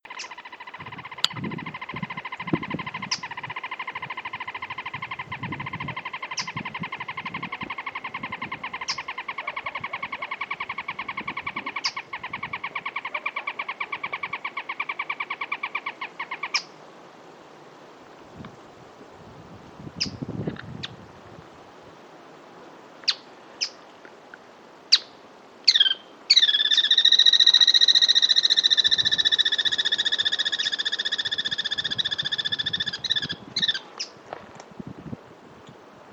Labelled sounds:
Ash-colored Tapaculo (Myornis senilis)
- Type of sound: call, song
- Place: Acanama, Loja, Ecuador
- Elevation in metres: 2900
- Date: 2013-12-31 11:00